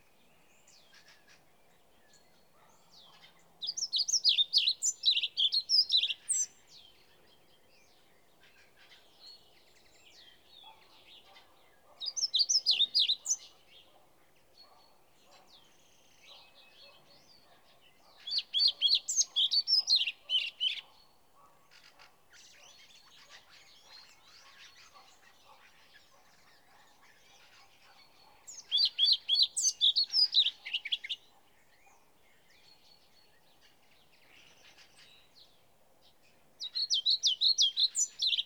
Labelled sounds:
European Pied Flycatcher (Ficedula hypoleuca)
- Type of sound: song